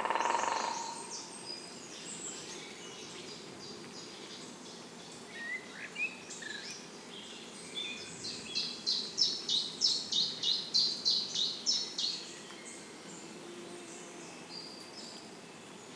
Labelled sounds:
Great Spotted Woodpecker (Dendrocopos major)
- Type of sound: drumming